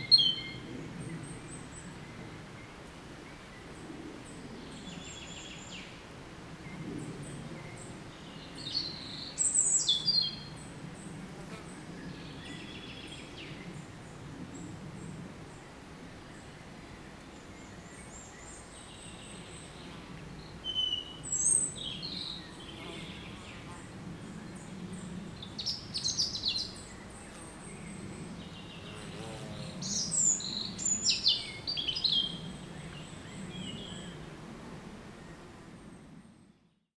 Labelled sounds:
European Robin (Erithacus rubecula)
- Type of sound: song